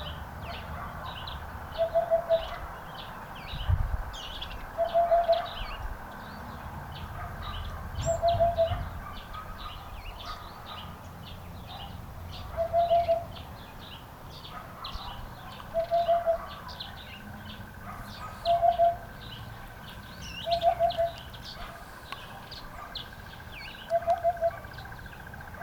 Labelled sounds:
African Hoopoe (Upupa africana)
- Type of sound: call